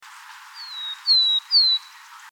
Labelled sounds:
Willow Tit (Poecile montanus)
- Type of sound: song?
- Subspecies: uralensis
- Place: ~10km W of town Khanty-Mansiysk, Khanty-Mansiyskiy Autonomous Okrug, Russian Federation
- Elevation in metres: 100
- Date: 2009-06-15 13:34